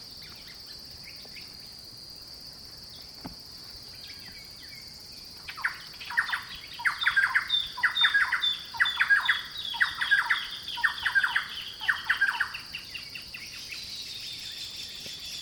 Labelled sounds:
Thrush-like Wren (Campylorhynchus turdinus)
- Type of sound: song
- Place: Pilcomayo, Formosa, Argentina
- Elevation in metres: 80
- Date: 2018-04-17 08:00